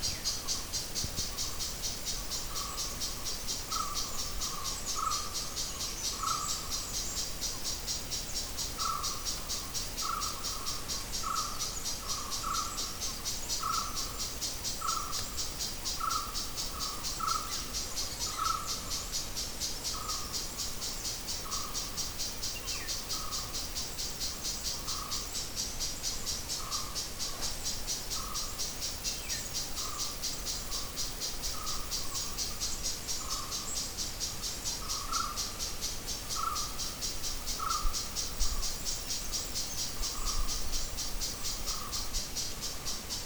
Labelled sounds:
Little Spiderhunter (Arachnothera longirostra)
- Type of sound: call